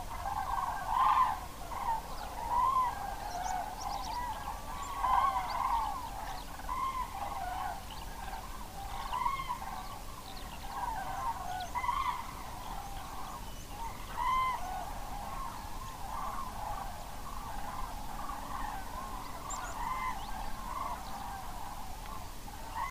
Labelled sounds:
Common Crane (Grus grus)
- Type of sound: flight call